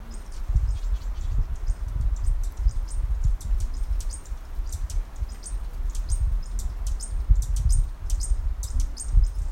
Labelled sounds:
Mexican Violetear (Colibri thalassinus)
- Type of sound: song
- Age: adult
- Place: Senguio, Michoacán, Mexico
- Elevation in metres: 3300
- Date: 2019-02-20 14:00
- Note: Recorded with Voice Memos on iPhone7, normalized to -3dB and converted to mp3. Beginning and end trimmed to remove noises by the recordist but otherwise no modifications. Bird was singing from bare branch about 25 feet up